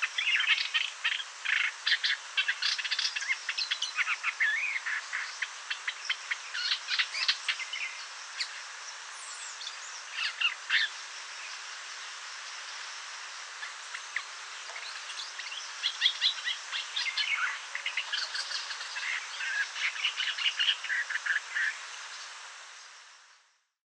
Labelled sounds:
Thick-billed Warbler (Arundinax aedon)
- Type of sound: song